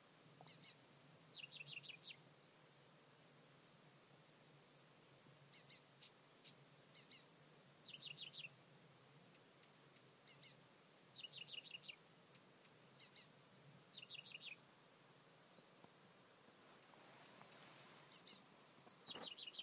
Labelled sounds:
Blyth's Reed Warbler (Acrocephalus dumetorum)
- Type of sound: song